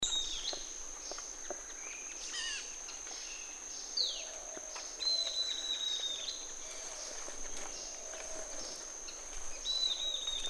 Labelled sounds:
Yellow-bellied Tyrannulet (Ornithion semiflavum)
- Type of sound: song
- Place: Chan Chich lodge, Belize
- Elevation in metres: 140
- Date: 2019-03-06 07:30